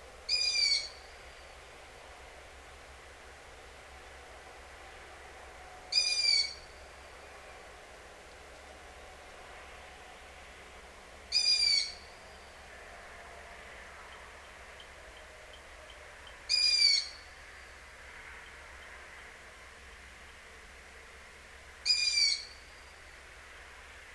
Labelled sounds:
Long-eared Owl (Asio otus)